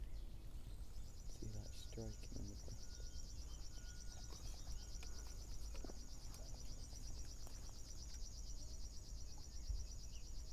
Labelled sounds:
River Warbler (Locustella fluviatilis)
- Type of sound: song
- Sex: male
- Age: adult
- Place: Ham Wall RSPB, Somerset, England, United Kingdom
- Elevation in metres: 0
- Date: 2021-06-11 10:00